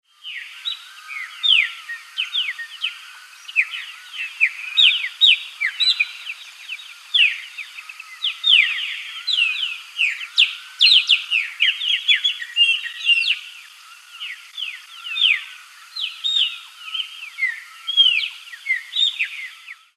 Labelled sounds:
Chopi Blackbird (Gnorimopsar chopi)
- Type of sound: song
- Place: Pousada Pixaim, Pantanal, MG, Brazil
- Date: 1995-10-16